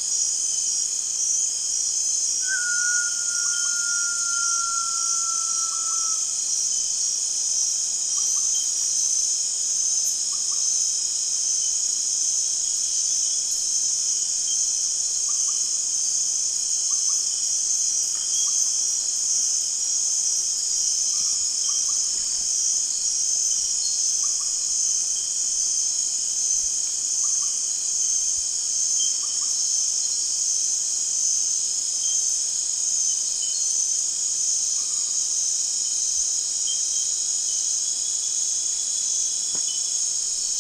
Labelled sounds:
White-winged Potoo (Nyctibius leucopterus)